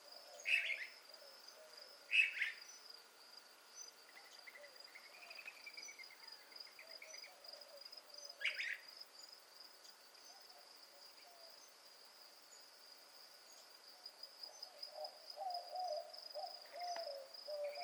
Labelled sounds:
Brown-crested Flycatcher (Myiarchus tyrannulus)
- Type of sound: call